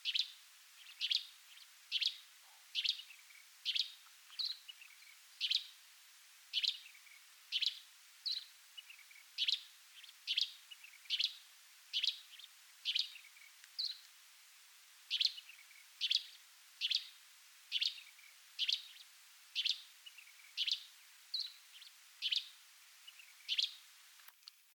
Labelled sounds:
American Grey Flycatcher (Empidonax wrightii)
- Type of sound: dawn song